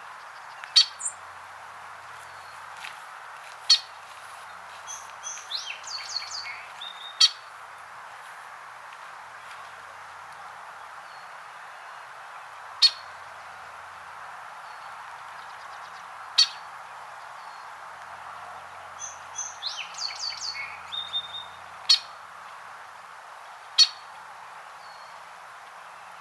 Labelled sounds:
Red-winged Blackbird (Agelaius phoeniceus)
- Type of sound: call